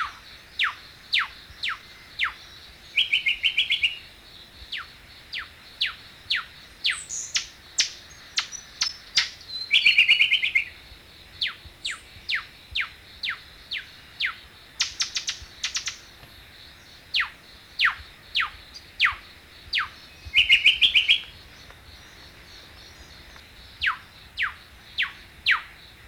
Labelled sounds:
Oriole Whistler (Pachycephala orioloides)
- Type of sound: song